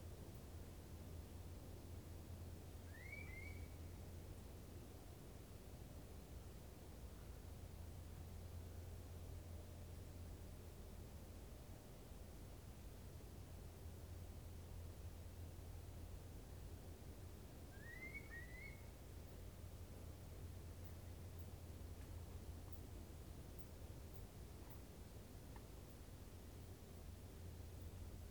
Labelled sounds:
Eurasian Curlew (Numenius arquata)
- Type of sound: nocturnal flight call
- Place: Otegem, Belgium
- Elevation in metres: 30
- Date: 2024-04-12 02:35